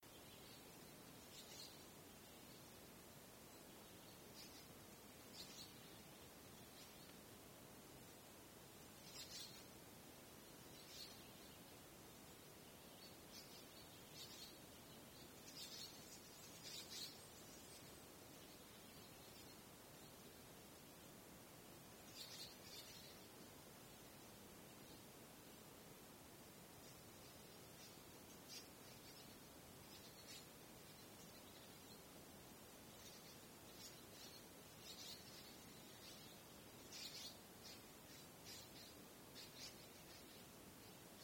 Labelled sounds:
African Paradise Flycatcher (Terpsiphone viridis)
- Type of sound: song
- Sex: male
- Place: Nyari, Nairobi, Kenya
- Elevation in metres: 1700
- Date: 2015-11-01 10:30
- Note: Five males all calling together